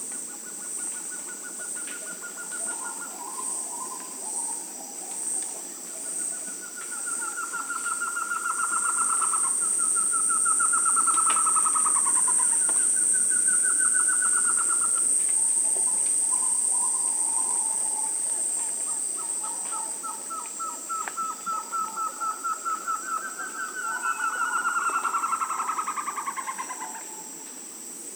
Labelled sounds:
White-tailed Trogon (Trogon chionurus)
- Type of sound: song